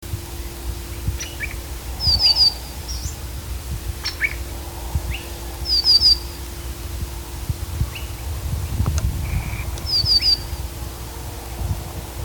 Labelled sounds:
West Mexican Euphonia (Euphonia godmani)
- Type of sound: song
- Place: Upper Singayta road, San Blas, Nayarit, Mexico
- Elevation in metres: 100
- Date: 2005-12-22 08:00
- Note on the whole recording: male and 2 females, presumably pair duetting, 2-note higher (female) and 3-note lower (male)?